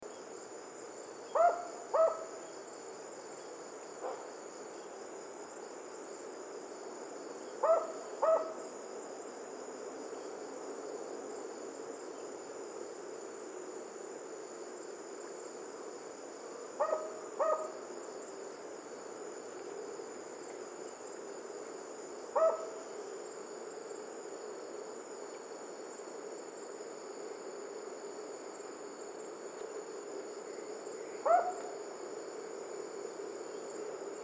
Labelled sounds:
Mentawai Scops Owl (Otus mentawi)
- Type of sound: call
- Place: North Siberut, Kepulauan Mentawai, West Sumatra, Indonesia
- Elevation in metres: 50
- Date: 2019-08-25 18:42